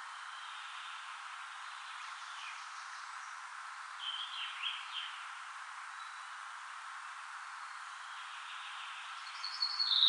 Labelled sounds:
Common Chaffinch (Fringilla coelebs)
- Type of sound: song